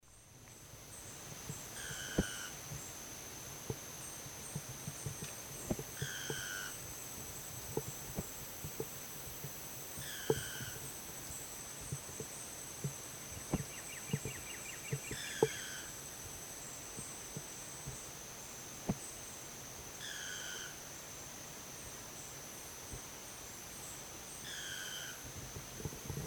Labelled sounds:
Southern Bentbill (Oncostoma olivaceum)
- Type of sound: call
- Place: Pipeline Road, Panama
- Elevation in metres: 70
- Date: 2012-02-21